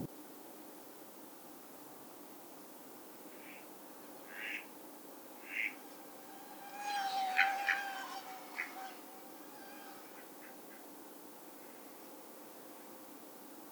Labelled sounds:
Mallard (Anas platyrhynchos)
- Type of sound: aberrant, flight call, nocturnal flight call
- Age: adult
- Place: Ida Gerhard, Netherlands
- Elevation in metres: 10
- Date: 2021-04-27 00:52